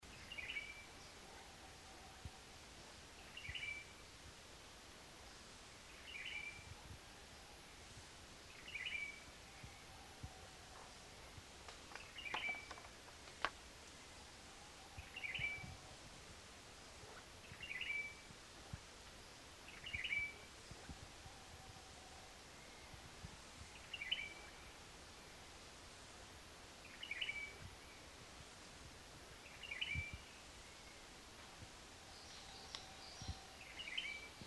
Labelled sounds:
White-bellied Wren (Uropsila leucogastra)
- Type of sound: song
- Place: Rio Bravo Research Area, Orange Walk Dist., Belize
- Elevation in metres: 100
- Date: 1994-02-23